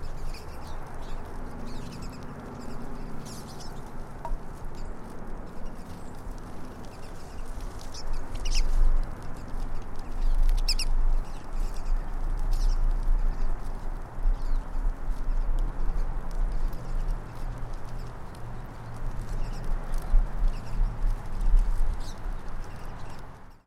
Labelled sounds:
Pine Siskin (Spinus pinus)